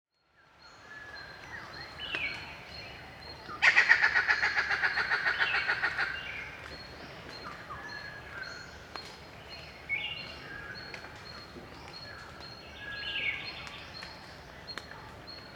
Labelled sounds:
Stork-billed Kingfisher (Pelargopsis capensis)
- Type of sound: call
- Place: Bardiya National Park, Bardiya, Lumbini Province, Nepal
- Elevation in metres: 170
- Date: 2023-02-26 07:00